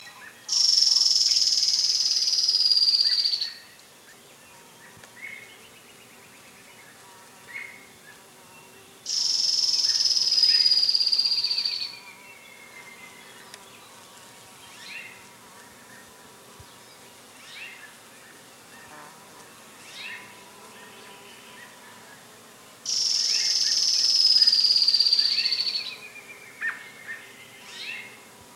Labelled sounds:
White-striped Woodcreeper (Lepidocolaptes leucogaster)
- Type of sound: song
- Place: Cerro de San Juan, Nayarit 1000 -, Mexico
- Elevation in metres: 1500
- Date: 2002-03-30 06:30